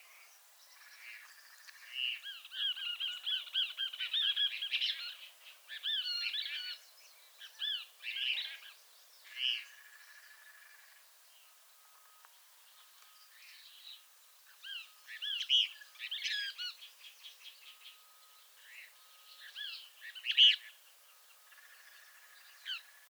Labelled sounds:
Cassin's Kingbird (Tyrannus vociferans)